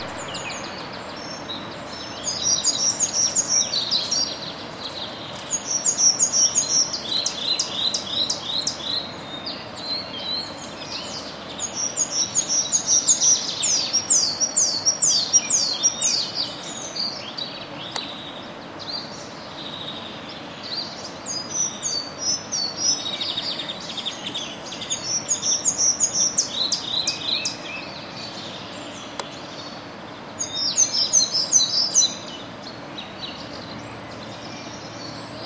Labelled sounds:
Semicollared Flycatcher (Ficedula semitorquata)
- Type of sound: song
- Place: Borjomi, Georgia
- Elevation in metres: 800
- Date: 2018-04-17 07:00